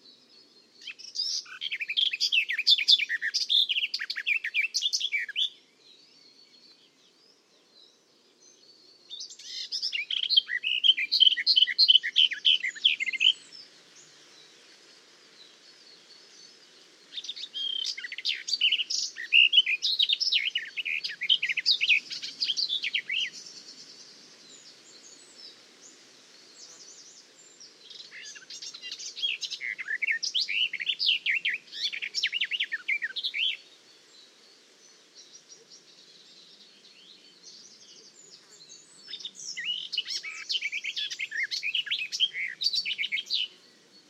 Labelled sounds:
Garden Warbler (Sylvia borin)